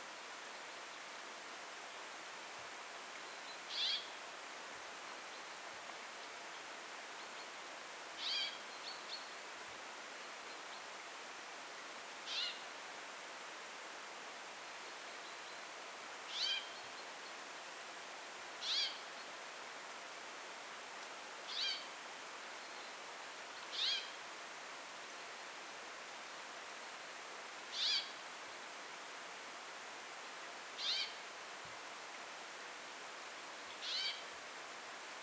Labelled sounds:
Brambling (Fringilla montifringilla)
- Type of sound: call